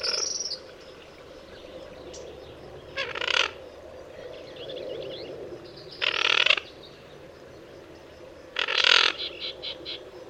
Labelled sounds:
American Coot (Fulica americana)
- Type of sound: call